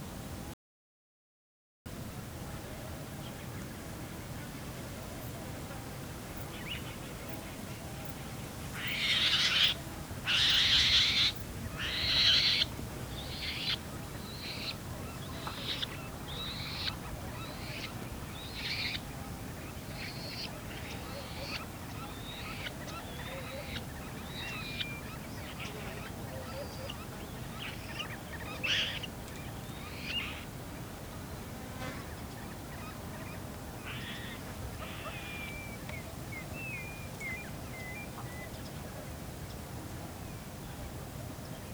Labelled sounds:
Black-winged Kite (Elanus caeruleus)